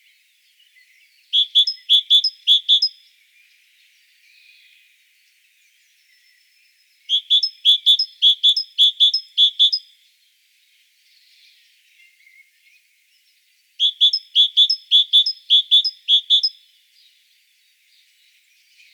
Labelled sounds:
Great Tit (Parus major)
- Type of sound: song